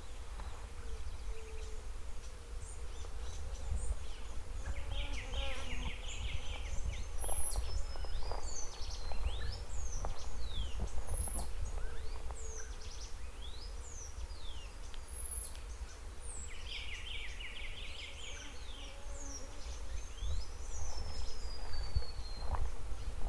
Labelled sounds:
Black-goggled Tanager (Trichothraupis melanops)
- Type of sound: song